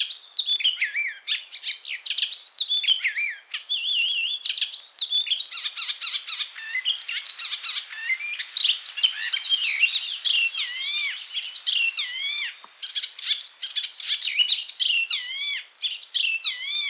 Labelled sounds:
Icterine Warbler (Hippolais icterina)